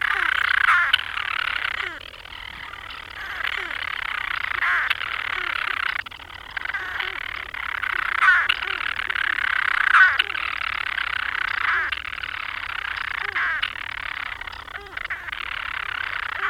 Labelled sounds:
European Storm Petrel (Hydrobates pelagicus)